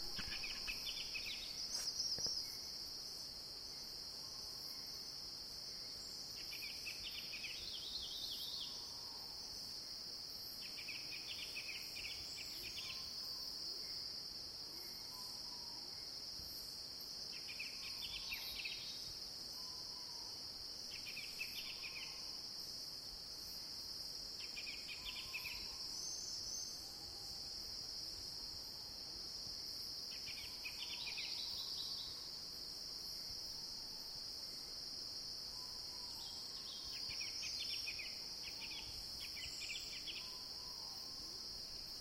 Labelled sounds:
Rufous-bellied Triller (Lalage aurea)
- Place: Jalan Logging Besar, East Morotai, Morotai Island, North Maluku, Indonesia
- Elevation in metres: 820
- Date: 2014-07-08 09:07